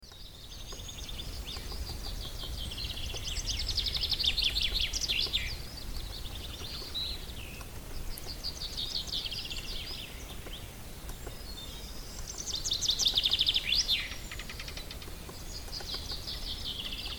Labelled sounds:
Common Chaffinch (Fringilla coelebs)
- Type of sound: song
- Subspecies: coelebs
- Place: Haut-Jura, Ain, France
- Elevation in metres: 1400
- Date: 2011-05-08 07:30
- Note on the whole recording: Note tapping in background (middle/end recording): a female Three-toed Woodpecker feeding